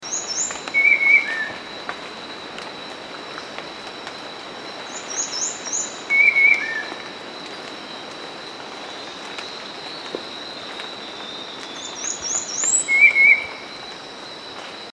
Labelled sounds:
Grey-breasted Wood Wren (Henicorhina leucophrys)
- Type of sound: song
- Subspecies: collina
- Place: Las Heliconias Lodge, Volcan Tenorio, Alajuela, Costa Rica
- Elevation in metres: 550
- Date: 2019-07-17 07:00